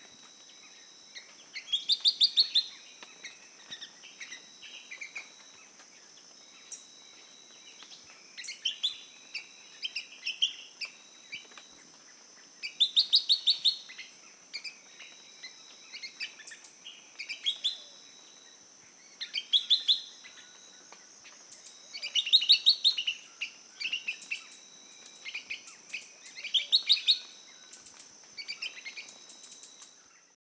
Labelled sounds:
Chestnut-rumped Woodcreeper (Xiphorhynchus pardalotus)
- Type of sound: call